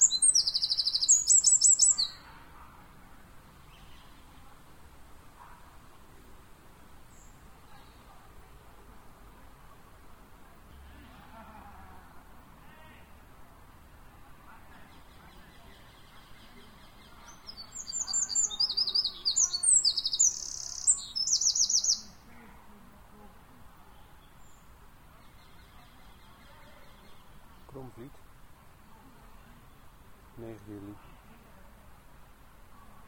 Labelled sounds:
Eurasian Wren (Troglodytes troglodytes)
- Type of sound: song